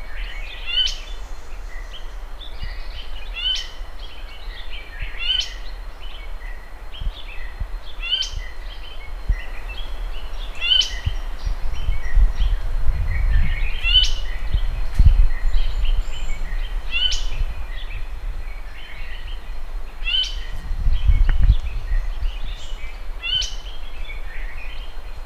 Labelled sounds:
Olive Bulbul (Iole viridescens)
- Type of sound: call